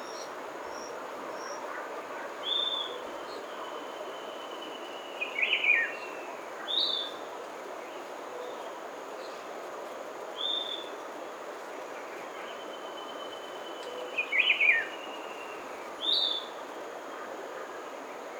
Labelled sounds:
Piratic Flycatcher (Legatus leucophaius)
- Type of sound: song